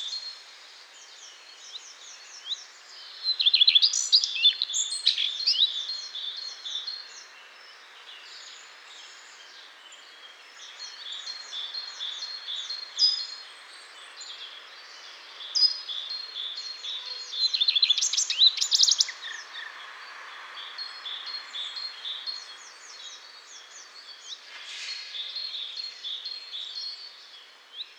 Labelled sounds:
Common Redstart (Phoenicurus phoenicurus)
- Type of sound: song